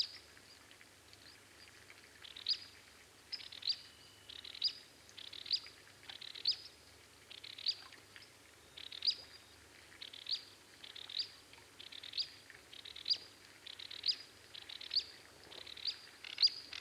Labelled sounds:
Black-fronted Dotterel (Elseyornis melanops)
- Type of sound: call